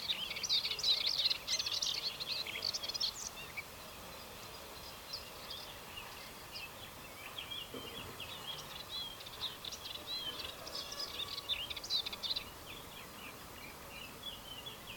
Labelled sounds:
Melodious Warbler (Hippolais polyglotta)
- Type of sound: song